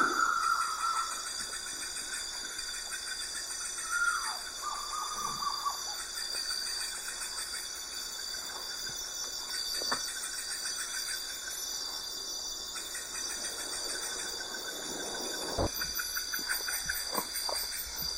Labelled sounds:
Moluccan Owlet-nightjar (Aegotheles crinifrons)